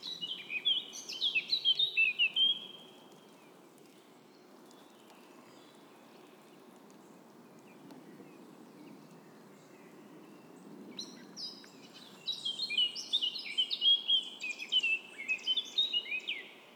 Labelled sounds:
Eurasian Blackcap (Sylvia atricapilla)